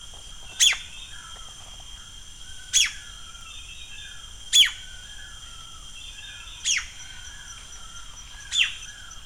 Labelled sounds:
Sumichrast's Wren (Hylorchilus sumichrasti)
- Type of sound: call
- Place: Vega del Sol area, Oaxaca, Mexico
- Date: 2003-04-17 09:00
- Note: ID certainty 100%. (Archiv. tape 169 side A track 11 seq. A)